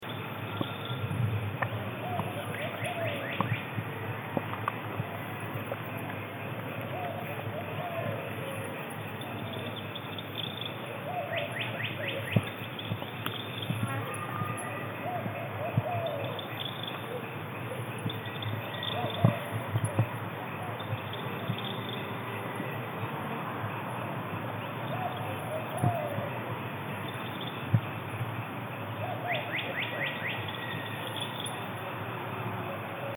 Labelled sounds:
Plain Pigeon (Patagioenas inornata)
- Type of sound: song
- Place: Residential area near Comerío along PR 156, Comerío, Puerto Rico
- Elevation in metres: 260
- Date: 2014-03-10 17:10
- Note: Bird may have been seen, but distantly. Confidence about 85-90% in ID. Wide bandpass filtering between 4-11kHz to highlight low freq pigeon song. Also noise below 100Hz filtered, and signal amplified 10dB. Habitat is montane tropical moist forest